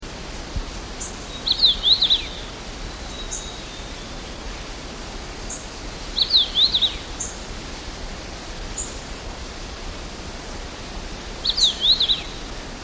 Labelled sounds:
Dusky-capped Greenlet (Hylophilus hypoxanthus)
- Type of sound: Song
- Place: Cerro Asunta Pata, La Paz 850 -, Bolivia
- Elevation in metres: 1500
- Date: 1997-04-06 7:15